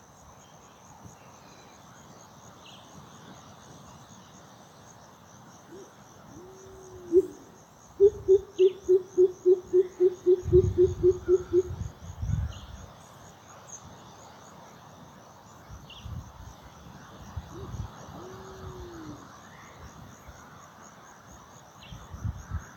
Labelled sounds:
Pheasant Coucal (Centropus phasianinus)
- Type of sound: song